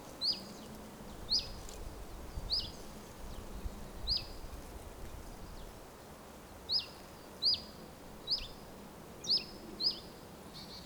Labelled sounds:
Common Chiffchaff (Phylloscopus collybita)